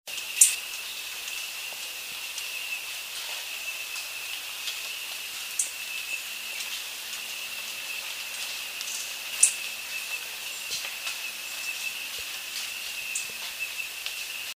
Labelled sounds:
Grey-headed Warbler (Myiothlypis griseiceps)
- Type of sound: call
- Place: Cerro Negro, Monagas, Venezuela
- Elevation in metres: 1700
- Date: 2009-03-16